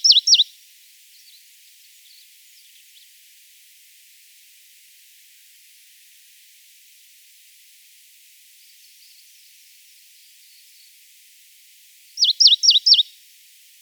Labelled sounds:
Dusky Warbler (Phylloscopus fuscatus)
- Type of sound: song